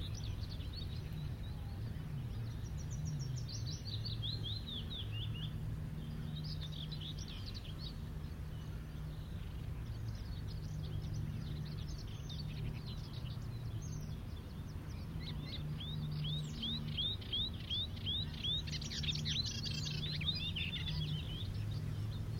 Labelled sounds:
Melodious Warbler (Hippolais polyglotta)
- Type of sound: song